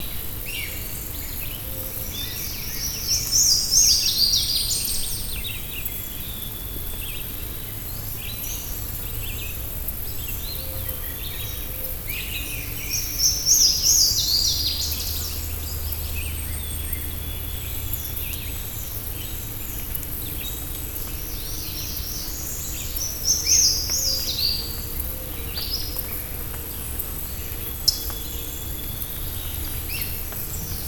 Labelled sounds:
Indigo Bunting (Passerina cyanea)
- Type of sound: song
- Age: adult
- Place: Upperville, Fauquier County, Virginia, United States
- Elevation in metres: 150
- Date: 2023-05-13 09:35